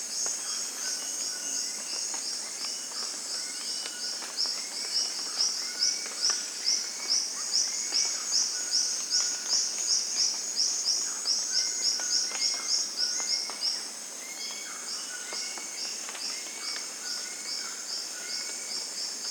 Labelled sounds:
Yellow-billed Jacamar (Galbula albirostris)